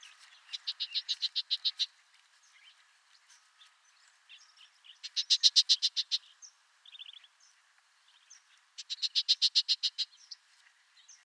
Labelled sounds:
Black-tailed Gnatcatcher (Polioptila melanura)